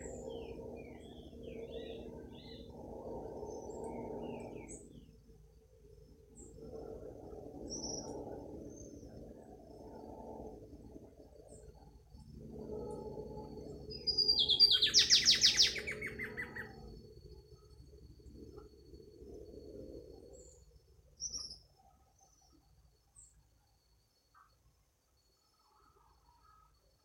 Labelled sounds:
Flavescent Warbler (Myiothlypis flaveola)
- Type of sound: duet